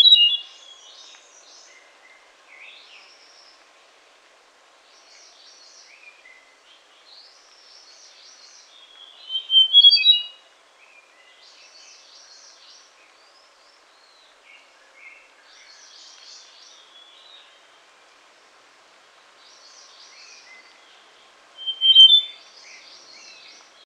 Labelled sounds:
White-tailed Robin (Myiomela leucura)
- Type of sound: song